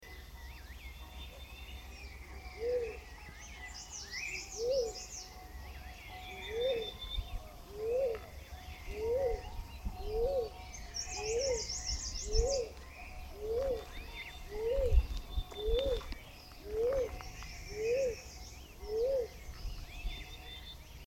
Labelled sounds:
Barred Cuckoo-Dove (Macropygia unchall)
- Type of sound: call
- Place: Lava, Darjeeling, West Bengal, India
- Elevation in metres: 2100
- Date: 2016-05-22 08:00